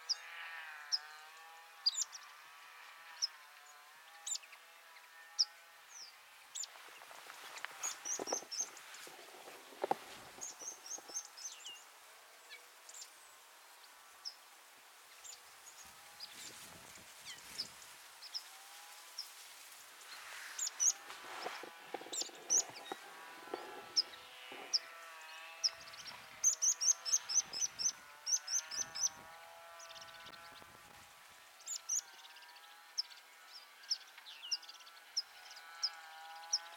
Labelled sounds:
Meadow Pipit (Anthus pratensis)